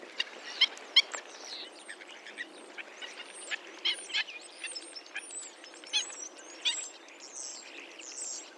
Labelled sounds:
Black-winged Stilt (Himantopus himantopus)
- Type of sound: flight call
- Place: Noirmoutier-en-l'Île, Vendée, Pays de la Loire, France
- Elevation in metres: 0
- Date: 2019-03-31 13:43